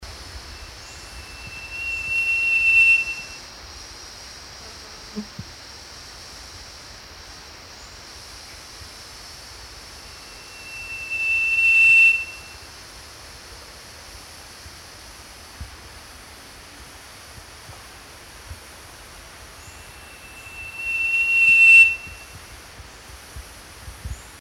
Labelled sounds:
Spangled Drongo (Dicrurus bracteatus)
- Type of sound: call, song
- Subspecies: longirostris
- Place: Baranaigasi Ridge, Makira, Solomon Islands
- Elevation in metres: 900
- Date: 2006-12-02 13:45
- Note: Not seen. Tape ref. A 117-120